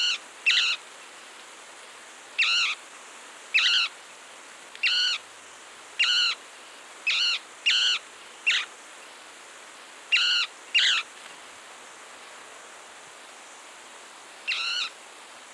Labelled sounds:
Black-hooded Antwren (Formicivora erythronotos)
- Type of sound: call